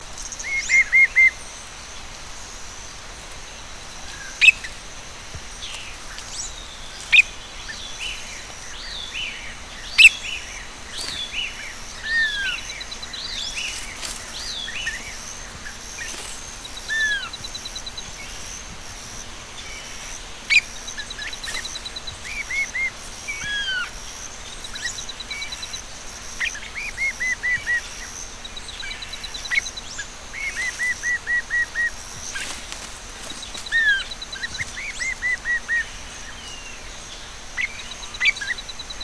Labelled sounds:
White-shouldered Fire-eye (Pyriglena leucoptera)
- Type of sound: song
- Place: Boa Nova humid area, Bahia, Brazil
- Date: 2004-02-04 17:30
- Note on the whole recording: ID certainty 95%. (Archiv. tape 307 side A track 38 seq. A)